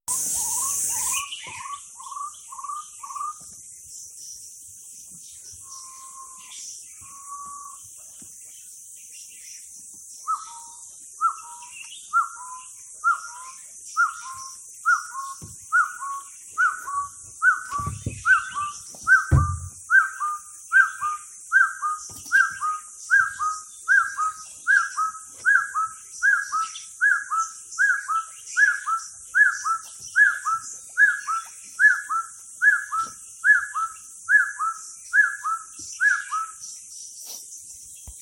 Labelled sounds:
White-cheeked Partridge (Arborophila atrogularis)
- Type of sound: song
- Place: Manas National Park, Baksa, Assam, India
- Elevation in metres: 60
- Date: 2018-05-23 10:40
- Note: Dense undergrowth on the edge of main road. Clear sunny weather